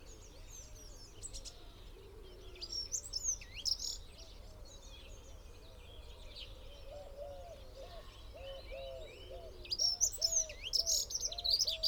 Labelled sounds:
Dunnock (Prunella modularis)
- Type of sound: song
- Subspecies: occidentalis
- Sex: male
- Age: adult
- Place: Ryedale District, (near Helperthorpe) North Yorkshire, England, United Kingdom
- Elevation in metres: 80
- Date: 2021-02-27 06:48
- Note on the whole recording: Dunnock song ... dpa 4060s clipped to bush to Zoom H5 ... unattended and unedited recording ... background noise